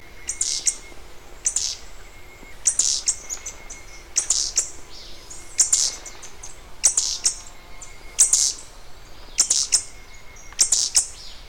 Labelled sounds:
Lesser Violetear (Colibri cyanotus)
- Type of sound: song
- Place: Colonia Tovar area, Aragua, Venezuela
- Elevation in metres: 1800
- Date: 1997-03-01 07:00
- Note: ID certainty 100%. (Archiv. tape 53 side B track 8 seq. B)